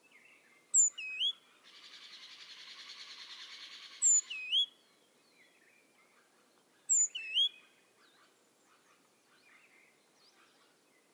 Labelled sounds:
Great Tit (Parus major)
- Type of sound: call
- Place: Stolowe Mts NP, kłodzki, Województwo dolnośląskie, Poland
- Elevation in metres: 750
- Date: 2023-03-03 08:00